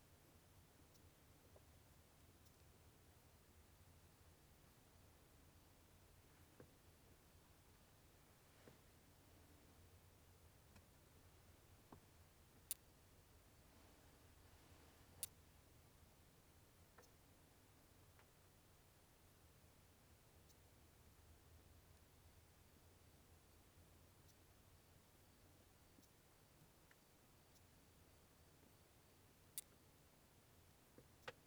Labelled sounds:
Speckled Bush-cricket (Leptophyes punctatissima)
- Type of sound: calling song